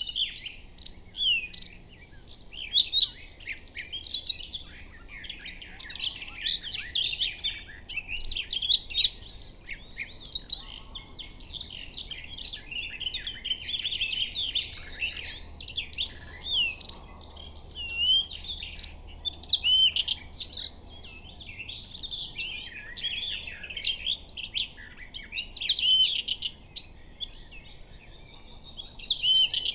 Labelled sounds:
Blyth's Reed Warbler (Acrocephalus dumetorum)
- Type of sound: song